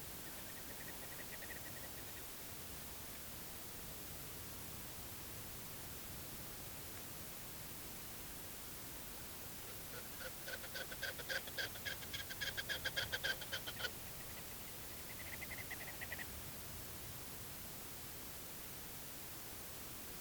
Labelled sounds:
Magellanic Snipe (Gallinago magellanica)